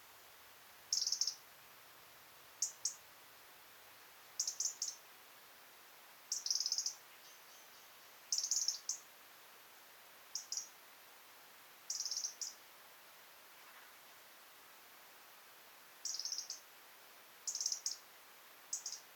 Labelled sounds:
European Robin (Erithacus rubecula)
- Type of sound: call